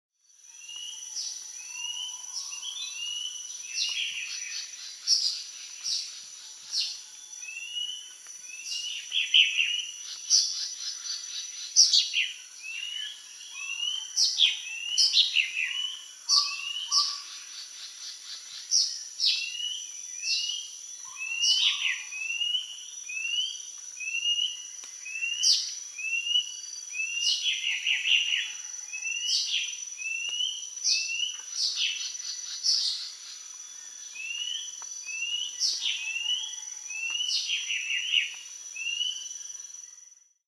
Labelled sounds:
Ferruginous Babbler (Pellorneum bicolor)
- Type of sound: call
- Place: Blau trail. Taman Negara, Pahang, Malaysia
- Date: 2014-06-02 08:30